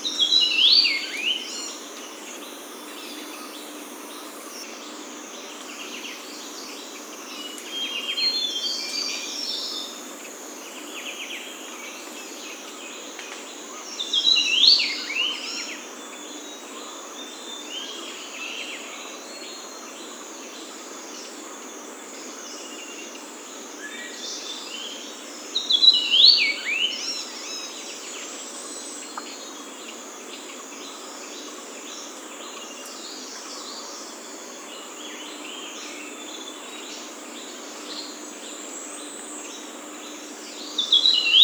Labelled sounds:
Mountain Fulvetta (Alcippe peracensis)
- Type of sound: song